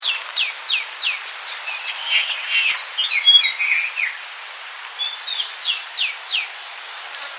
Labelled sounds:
Brown-throated Wattle-eye (Platysteira cyanea)
- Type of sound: song
- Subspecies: cyanea
- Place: Winneba Plains, Ghana
- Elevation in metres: 80
- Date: 2012-03-09 09:30